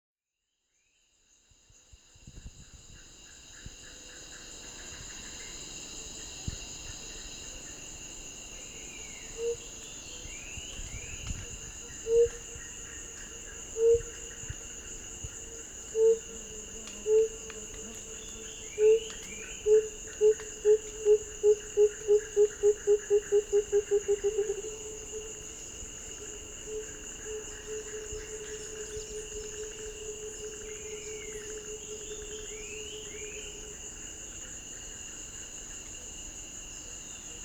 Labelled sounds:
Blue-headed Wood Dove (Turtur brehmeri)
- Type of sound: song
- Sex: male
- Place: Odumase Abrafo, Twifo, Central, Ghana
- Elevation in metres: 170
- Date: 2021-01-27 10:15
- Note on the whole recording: High Pass Filter (12dB/150Hz)